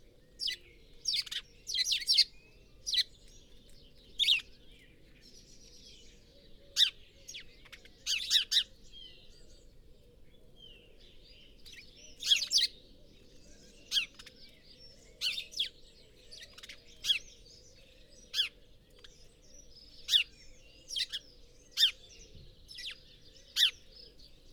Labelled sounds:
House Sparrow (Passer domesticus)
- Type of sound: call